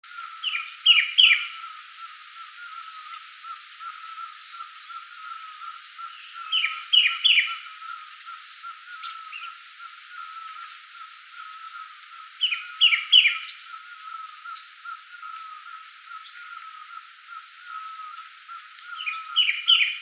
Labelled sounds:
Blyth's Shrike-babbler (Pteruthius aeralatus)
- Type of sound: call
- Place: Tambon Tha Sala, Amphoe Phu Ruea, Chang Wat Loei, Thailand
- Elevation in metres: 1500
- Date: 2017-02-07 14:30